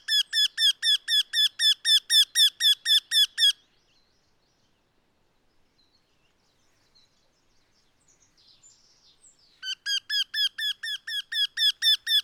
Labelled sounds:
Eurasian Wryneck (Jynx torquilla)
- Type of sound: song